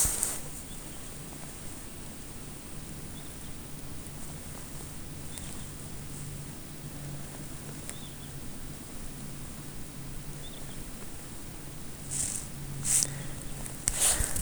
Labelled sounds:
Pine Grosbeak (Pinicola enucleator)
- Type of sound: song
- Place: Les Laurentides Regional County Municipality (near Val-David), Laurentides, Quebec, Canada
- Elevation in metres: 420
- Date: 2024-01-11 14:00